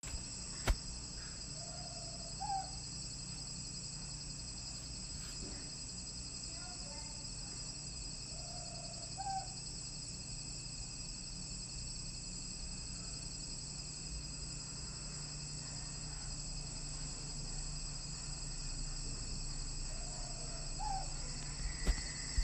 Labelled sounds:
Tropical Screech Owl (Megascops choliba)
- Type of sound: song
- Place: Corregimiento de Cristóbal, Colón, Provincia de Colón, Panama
- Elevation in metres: 70
- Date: 2019-12-23 09:30
- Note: Recorded along the Pipeline Road trail